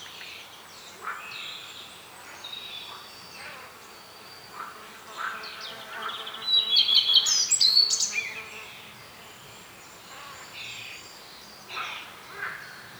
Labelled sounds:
Common Redstart (Phoenicurus phoenicurus)
- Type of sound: song